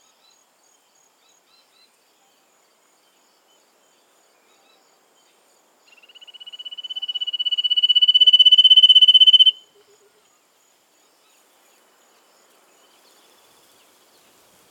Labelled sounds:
Trilling Cisticola (Cisticola woosnami)
- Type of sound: song